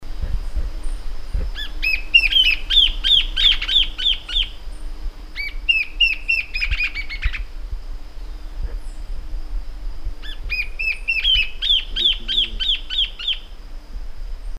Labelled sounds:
Parker's Antbird (Cercomacroides parkeri)
- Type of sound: song
- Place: RNA Arrierito Antioqueño, Anorí, Antioquia, Colombia
- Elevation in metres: 1600
- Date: 2007-06-29 08:11
- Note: songs from a pair in response to playback